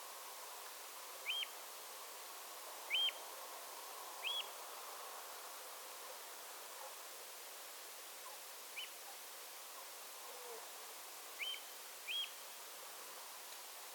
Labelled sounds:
Eurasian Oystercatcher (Haematopus ostralegus)
- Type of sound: nocturnal flight call
- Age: adult
- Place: Ireland, Cork, County Cork
- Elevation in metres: 160
- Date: 2020-04-25 11:30